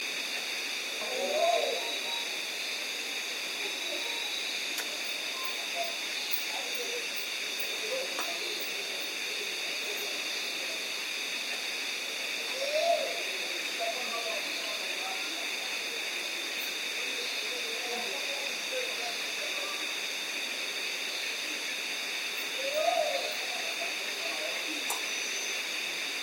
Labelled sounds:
African Wood Owl (Strix woodfordii)
- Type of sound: call
- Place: Mullers Mountain Lodge, Lushoto, Tanga Region, Tanzania
- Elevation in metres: 1600
- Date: 2018-12-17 03:30
- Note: Zoom H6 EM-172